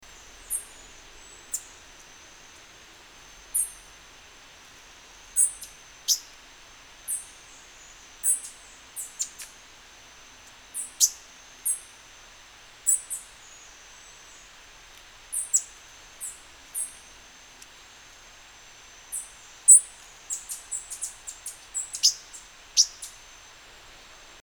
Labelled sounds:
Tawny-crested Tanager (Tachyphonus delatrii)
- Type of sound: call
- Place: Quebrada Gonzalez, Braulio Carrillo NP, Limon, Costa Rica
- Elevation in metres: 450
- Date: 2011-02-10 12:10